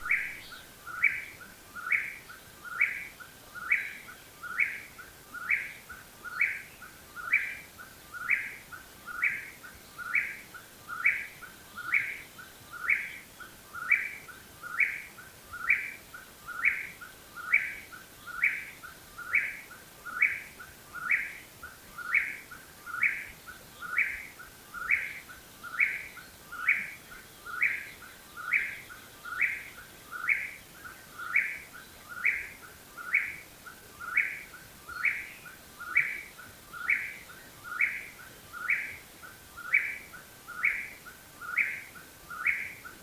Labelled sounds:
Eastern Whip-poor-will (Antrostomus vociferus)
- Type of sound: song
- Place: Kawartha Lakes (near Kirkfield), Kawartha Lakes, Ontario, Canada
- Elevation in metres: 260
- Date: 2023-06-17 02:30
- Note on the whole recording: AudioMoth extract